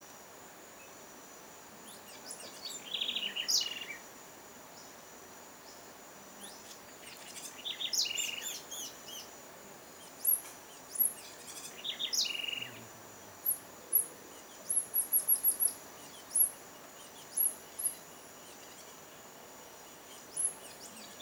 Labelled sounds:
House Wren (Troglodytes aedon)
- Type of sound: song
- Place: San José de Payamino, Loreto, Orellana, Ecuador
- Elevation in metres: 300
- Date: 2019-03-09 07:00